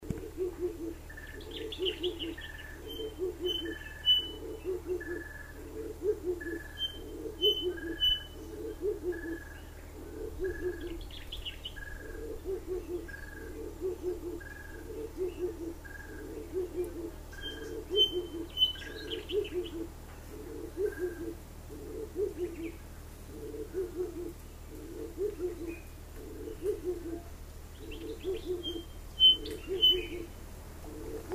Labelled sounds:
Chinspot Batis (Batis molitor)
- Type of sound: song
- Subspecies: palliditergum
- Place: Xugana Island, Okavango Delta, Botswana
- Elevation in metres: 1000
- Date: 2011-03-20 13:11